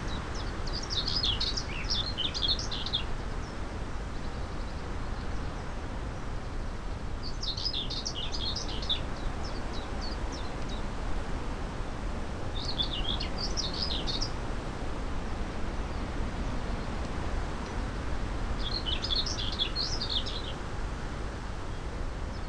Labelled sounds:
Common Chiffchaff (Phylloscopus collybita)